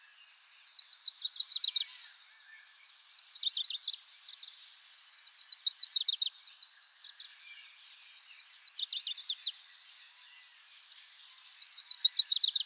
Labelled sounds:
Lucy's Warbler (Leiothlypis luciae)